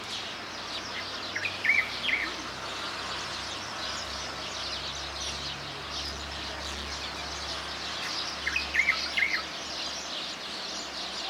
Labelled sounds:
Cape Verde Warbler (Acrocephalus brevipennis)
- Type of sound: song
- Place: Praia, Praia, Cape Verde
- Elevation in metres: 0
- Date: 2022-04-16 10:00